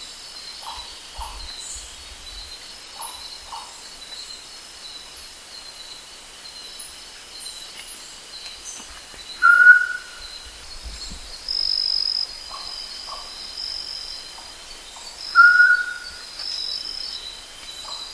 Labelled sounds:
Sulawesi Scops Owl (Otus manadensis)
- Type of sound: song